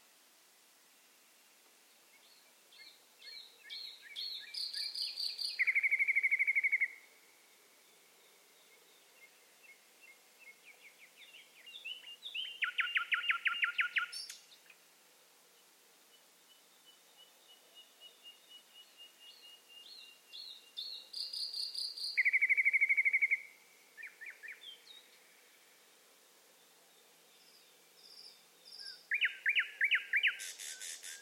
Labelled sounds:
Common Nightingale (Luscinia megarhynchos)
- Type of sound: song